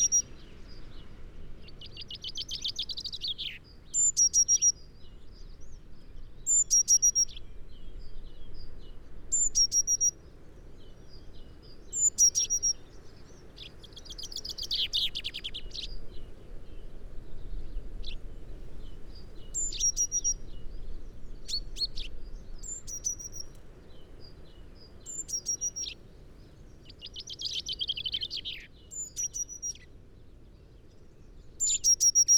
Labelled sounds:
Eurasian Blue Tit (Cyanistes caeruleus)
- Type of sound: call